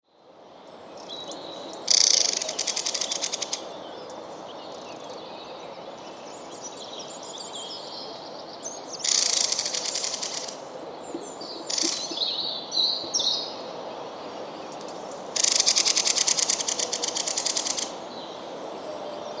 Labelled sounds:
Mistle Thrush (Turdus viscivorus)
- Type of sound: call
- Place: A Burga, Pontevea, Teo, Galicia, Spain
- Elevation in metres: 40
- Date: 2022-02-28 18:00
- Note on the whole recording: Serie of rattles. Alarm calls uttered in flight and after perched in a pine top